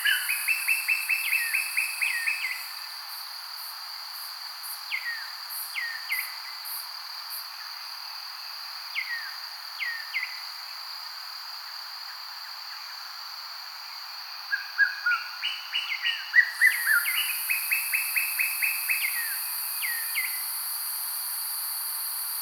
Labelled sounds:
Red-chested Cuckoo (Cuculus solitarius)
- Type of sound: call, song
- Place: Mainaro, Kibale National Park, Kamwenge, Western Region, Uganda
- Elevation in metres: 1200
- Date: 2013-03-17 08:00
- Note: Originally uploaded as mystery with the following notes. Forest understory along a river. The mystery is the loud repeated calls at the beginning and again starting at 0:15 just as the Red-chested Cuckoo is starting up